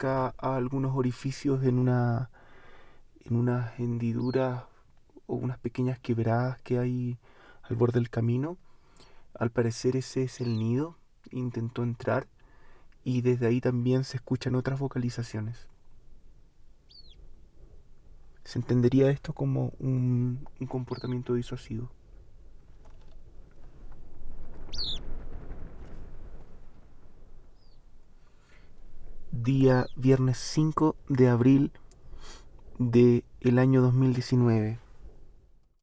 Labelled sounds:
Puna Miner (Geositta punensis)